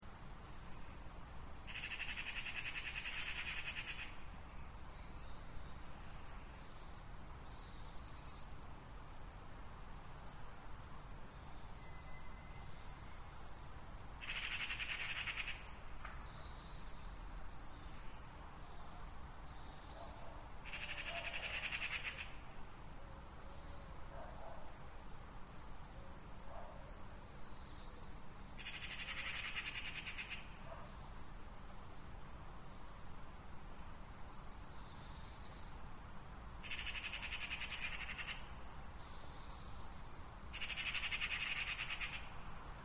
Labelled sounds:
Eurasian Magpie (Pica pica)
- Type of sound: call
- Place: Cromvliet, Rijswijk, ZH, Netherlands
- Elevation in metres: -3
- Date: 2009-07-04 9:00
- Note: several individuals calling to one another, it seemed